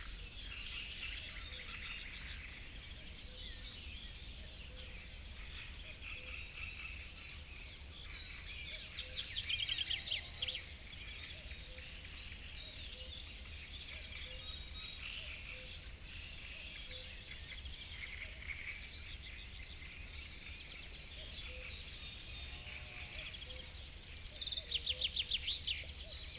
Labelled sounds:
Marsh Frog (Pelophylax ridibundus)
- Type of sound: advertisement call